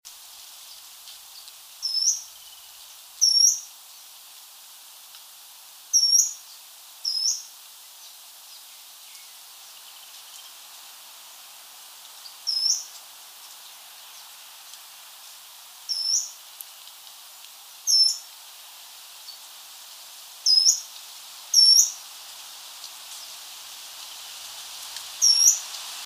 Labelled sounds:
Ochre-lored Flatbill (Tolmomyias flaviventris)
- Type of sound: canto
- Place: Reservas legais/Brandão, Cuite-PB, Paraíba, Brazil
- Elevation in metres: 450
- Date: 2014-04-24 08:40